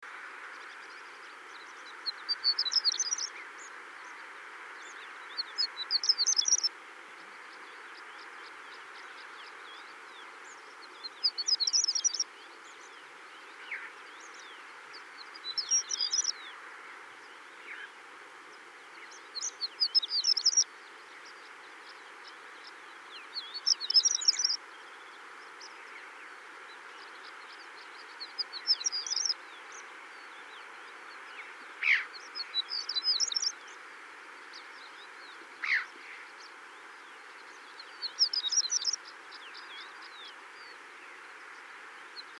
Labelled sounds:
Horned Lark (Eremophila alpestris)
- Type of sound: song
- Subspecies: penicillata
- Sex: male
- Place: Mtskheta-Mtianeti, Georgia
- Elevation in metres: 2300
- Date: 2009-05-30 08:00